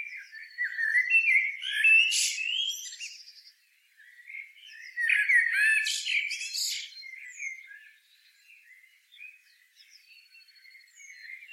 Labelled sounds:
Common Blackbird (Turdus merula)
- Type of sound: song